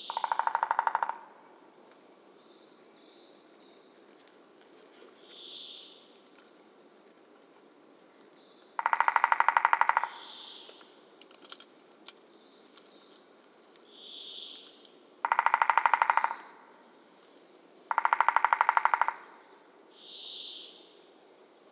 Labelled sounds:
Eurasian Three-toed Woodpecker (Picoides tridactylus)
- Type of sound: drumming